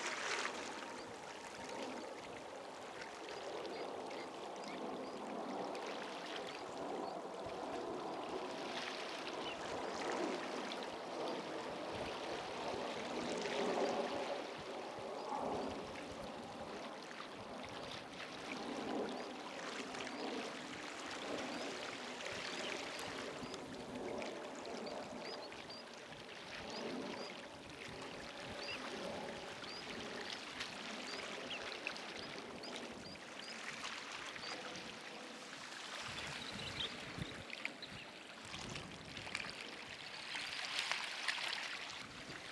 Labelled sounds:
Dunlin (Calidris alpina)
- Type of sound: call